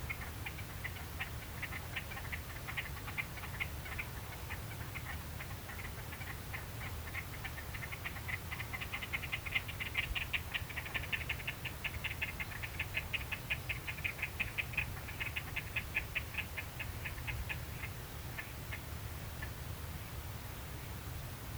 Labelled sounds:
Great Crested Grebe (Podiceps cristatus)
- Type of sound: call